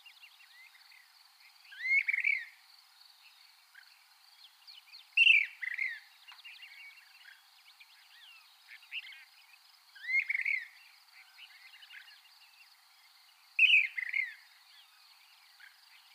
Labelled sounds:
Brown-crested Flycatcher (Myiarchus tyrannulus)
- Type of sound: dawn song